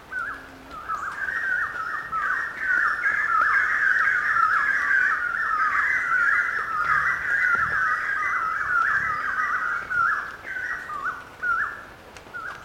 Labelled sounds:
Chestnut Wood Quail (Odontophorus hyperythrus)
- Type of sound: song